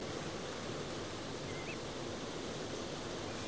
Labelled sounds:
Common Ringed Plover (Charadrius hiaticula)
- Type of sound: call
- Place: Driel, Overbetuwe, Gelderland, Netherlands
- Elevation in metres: 10
- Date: 2019-08-25 00:30
- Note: very early record